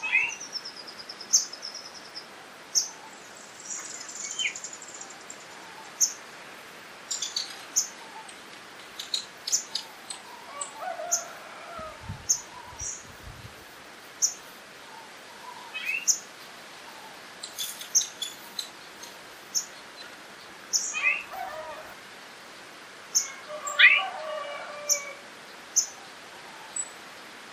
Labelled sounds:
Variable Oriole (Icterus pyrrhopterus)
- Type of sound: song